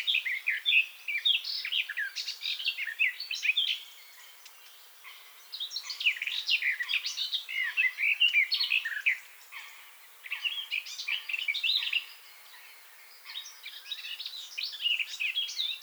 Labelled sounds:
Garden Warbler (Sylvia borin)
- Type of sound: song